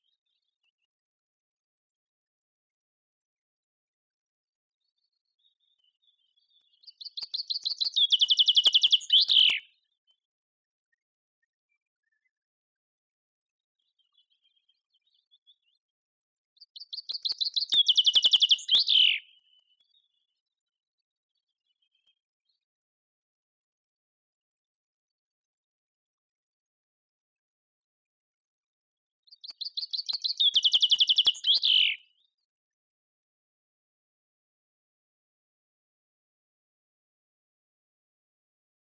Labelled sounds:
Common Chaffinch (Fringilla coelebs)
- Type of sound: song